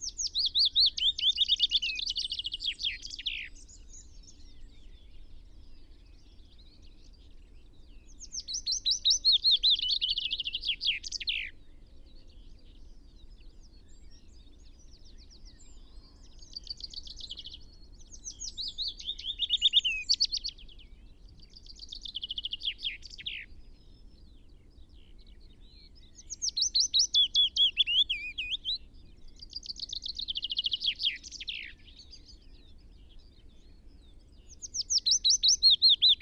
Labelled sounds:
Willow Warbler (Phylloscopus trochilus)
- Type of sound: song